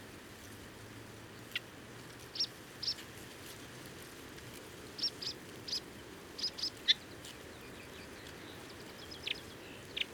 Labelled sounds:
Eurasian Reed Warbler (Acrocephalus scirpaceus)
- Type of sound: song